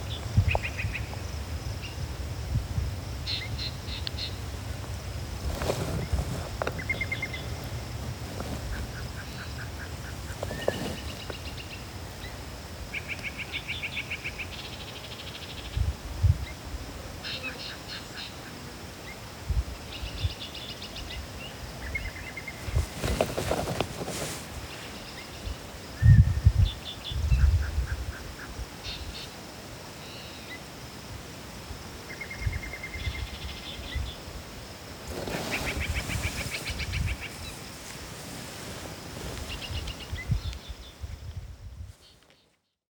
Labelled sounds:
Yellow-breasted Chat (Icteria virens)
- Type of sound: song